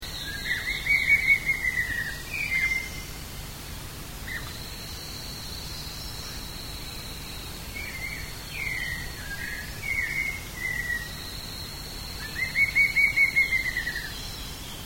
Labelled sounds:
Spot-breasted Antvireo (Dysithamnus stictothorax)
- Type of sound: song
- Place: Parque do Zizo, Sao Paulo State, Brazil
- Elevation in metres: 630
- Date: 2005-11-23 7:35